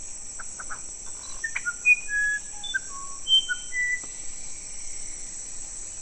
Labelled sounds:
Musician Wren (Cyphorhinus arada)
- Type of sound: song
- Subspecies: arada
- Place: Presidente Figueiredo, Cachoeira da Onca RPPN, Amazonas, Brazil
- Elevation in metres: 110
- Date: 2017-09-06 08:40